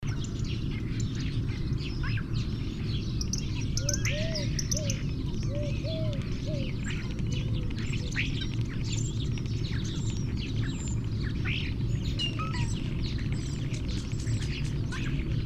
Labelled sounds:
Common Starling (Sturnus vulgaris)
- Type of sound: call, flight call
- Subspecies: vulgaris
- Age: adult
- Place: Ryedale District (near Helperthorpe), North Yorkshire, England, United Kingdom
- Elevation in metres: 80
- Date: 2021-01-03 08:41